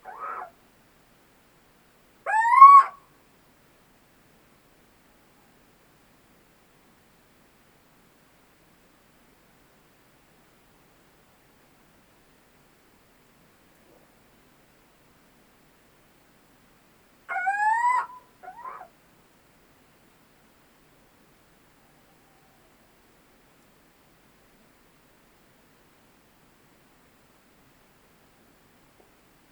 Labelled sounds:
Little Owl (Athene noctua)